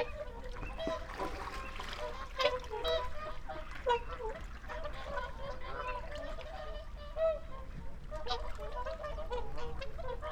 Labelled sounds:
Whooper Swan (Cygnus cygnus)